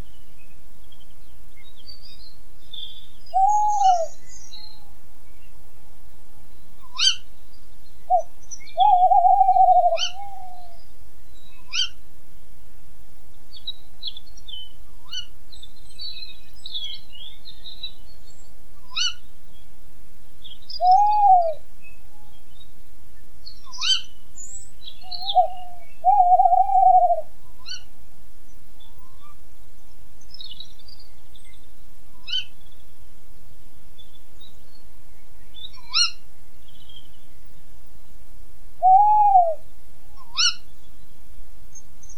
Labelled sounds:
Tawny Owl (Strix aluco)
- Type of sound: call